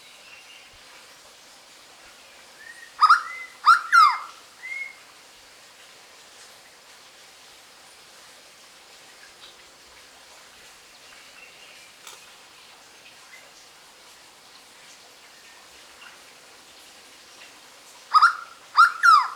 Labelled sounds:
Hooded Berryeater (Carpornis cucullata)
- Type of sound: song